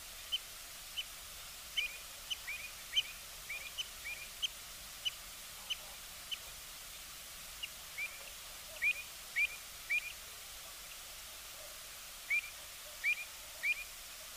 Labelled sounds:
Pied Avocet (Recurvirostra avosetta)